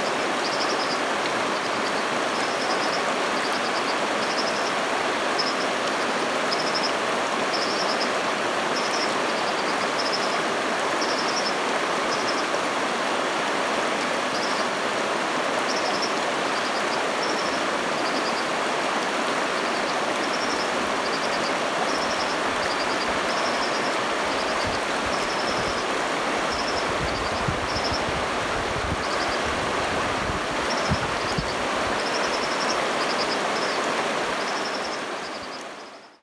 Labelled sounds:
American Dipper (Cinclus mexicanus)
- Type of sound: begging call